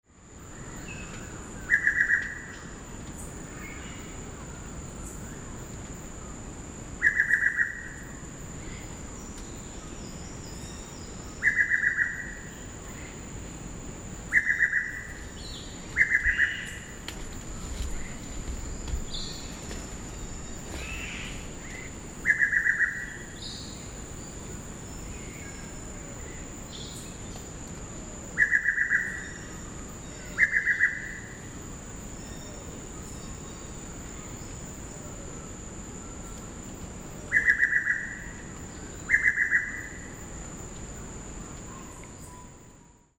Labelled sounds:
White-crowned Cuckoo (Cacomantis leucolophus)
- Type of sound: song
- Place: Upper Strickland, Western Province, Papua New Guinea
- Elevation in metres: 250
- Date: 2008-03-27 8:15